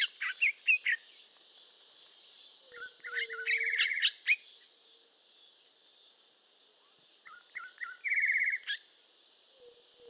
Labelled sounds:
Blue-grey Saltator (Saltator coerulescens)